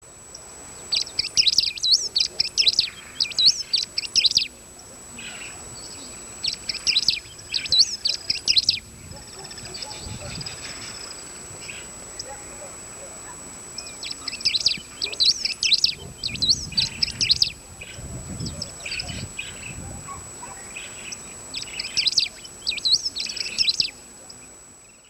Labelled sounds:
Pampa Finch (Embernagra platensis)
- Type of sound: duet, song
- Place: RPPN Pontal da Barra - Pelotas, Rio Grande do Sul, Brazil
- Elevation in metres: 0
- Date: 2008-03-02 08:30